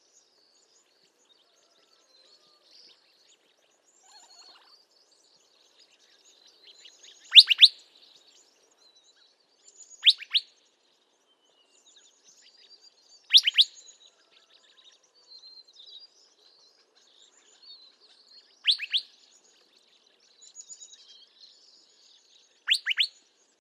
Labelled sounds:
Curve-billed Thrasher (Toxostoma curvirostre)
- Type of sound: call